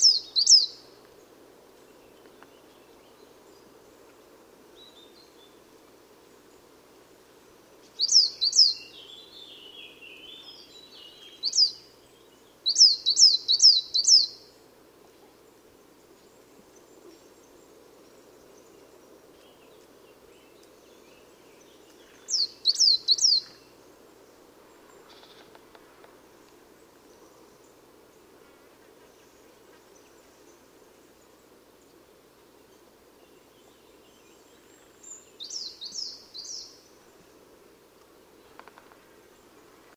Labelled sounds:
Coal Tit (Periparus ater)
- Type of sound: song